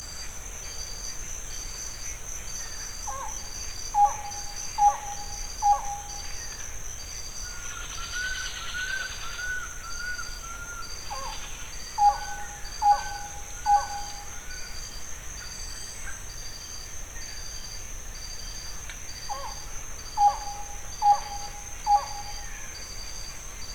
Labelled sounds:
Amazonian Antpitta (Hylopezus berlepschi)
- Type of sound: song
- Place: Carajás, Aguas Claras area, Pará, Brazil
- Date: 2005-01-11 10:15
- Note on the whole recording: ID certainty 100%. (Archiv. tape 352 side A track 8 seq. B)